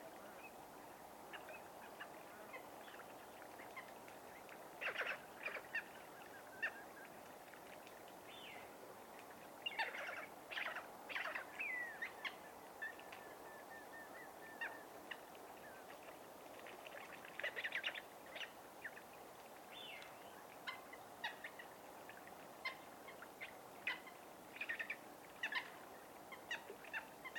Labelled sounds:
Black-tailed Godwit (Limosa limosa)
- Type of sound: call